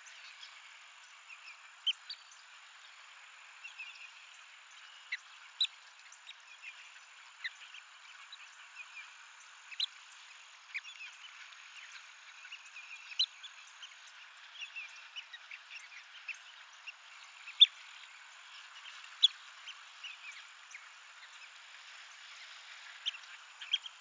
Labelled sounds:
Long-billed Dowitcher (Limnodromus scolopaceus)